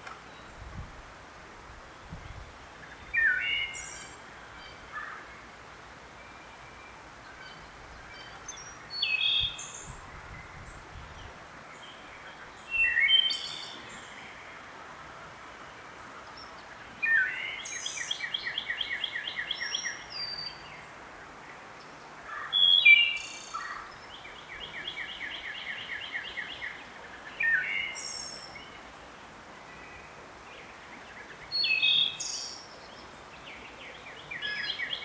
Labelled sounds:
Wood Thrush (Hylocichla mustelina)
- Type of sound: song